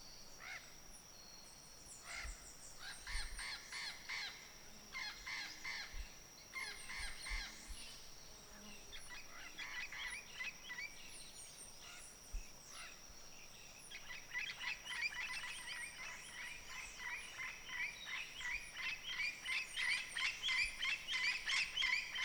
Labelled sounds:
Orange-winged Amazon (Amazona amazonica)